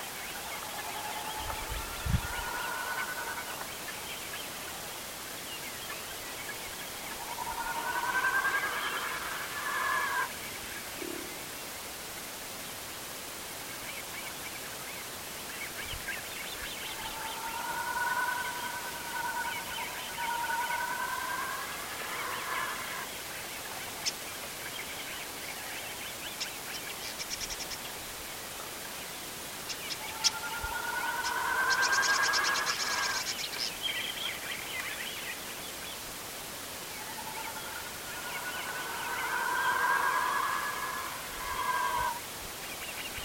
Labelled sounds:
African Snipe (Gallinago nigripennis)
- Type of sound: flight call